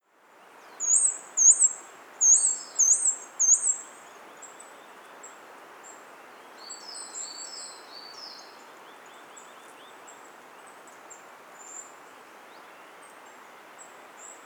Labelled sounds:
Eurasian Treecreeper (Certhia familiaris)
- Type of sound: call, song
- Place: Castillon-de-Larboust, Haute-Garonne, Occitanie, France
- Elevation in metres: 1300
- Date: 2020-03-27 15:55